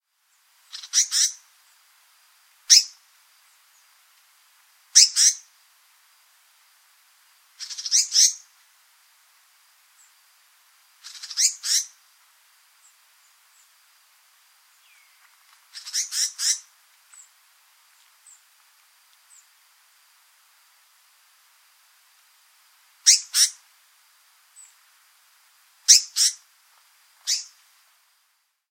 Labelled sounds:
Blue-mantled Crested Flycatcher (Trochocercus cyanomelas)
- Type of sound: call
- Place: Kowie River valley, Bathurst District, Eastern Cape, South Africa
- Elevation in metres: 110
- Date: 2019-07-15 17:09
- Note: Dashing about in the riverine forest canopy and mid-stratum